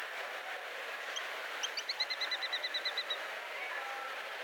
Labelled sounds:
Little Grebe (Tachybaptus ruficollis)
- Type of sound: nocturnal flight call
- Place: Plaça Vila VNG - Catalunya, Spain
- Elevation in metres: 20
- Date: 2022-06-03 22:50